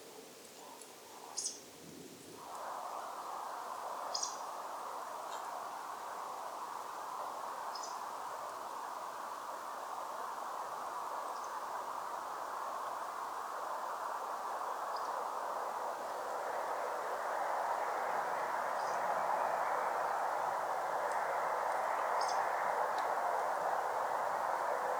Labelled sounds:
Eurasian Woodcock (Scolopax rusticola)